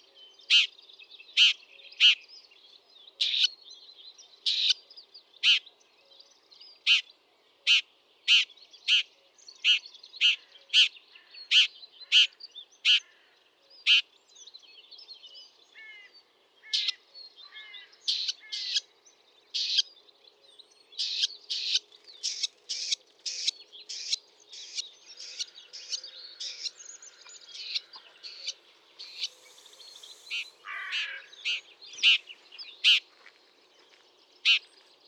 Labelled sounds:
Red-backed Shrike (Lanius collurio)
- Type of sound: call